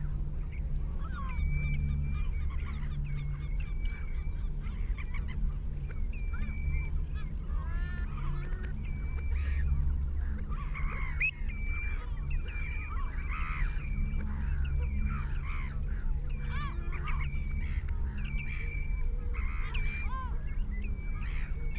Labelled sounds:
Black-headed Gull (Chroicocephalus ridibundus)
- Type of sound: call